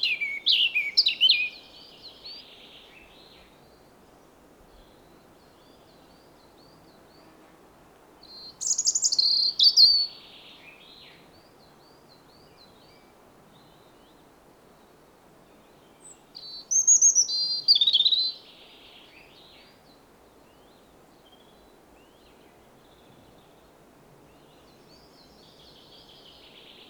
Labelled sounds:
European Robin (Erithacus rubecula)
- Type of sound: song